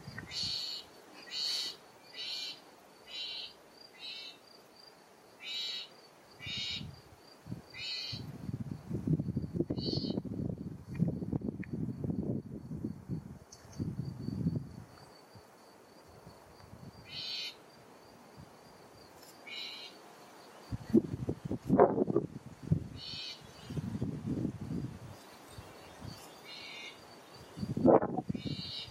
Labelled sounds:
Great Grey Shrike (Lanius excubitor)
- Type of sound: begging call
- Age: juvenile
- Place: Schweyen, Moselle, Grand Est, France
- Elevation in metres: 280
- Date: 2017-06-07 13:10